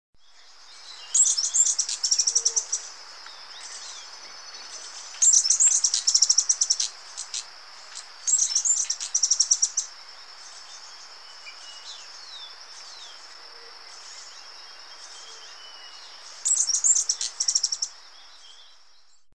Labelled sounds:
Andean Emerald (Uranomitra franciae)
- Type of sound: song
- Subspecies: viridiceps
- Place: Imbabura: Hda La Florida, Ecuador
- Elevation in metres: 2000
- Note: Moore et al. 2013: Bird Sounds of Ecuador DVD. 10 min after playback